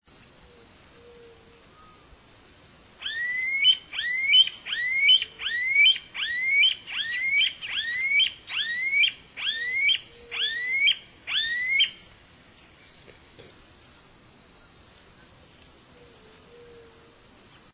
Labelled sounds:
Smooth-billed Ani (Crotophaga ani)
- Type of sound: alarm call, call
- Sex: female, male
- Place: Estancia S. Juan Poriahu, Corrientes -27.42, -57.11, Argentina
- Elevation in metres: 70
- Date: 1998-06-14 12:00
- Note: Calls (alarm?) of a small group of 5 anis. Found in a small isolated woodland